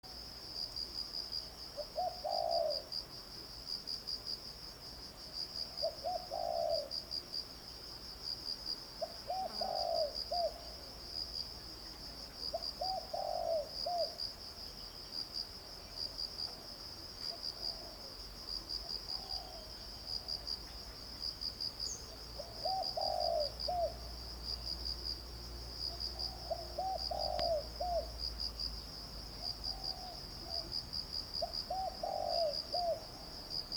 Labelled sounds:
Spotted Dove (Spilopelia chinensis)
- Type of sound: song
- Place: Tambon Mae Win, Amphoe Mae Wang, Chang Wat Chiang Mai, Thailand
- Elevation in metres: 460
- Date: 2018-11-16 11:00